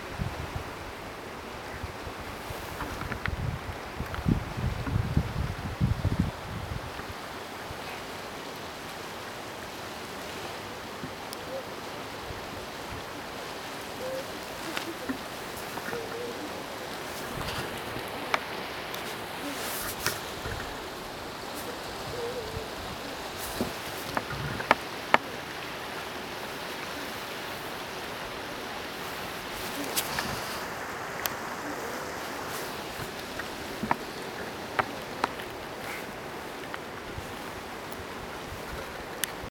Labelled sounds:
Eurasian Eagle-Owl (Bubo bubo)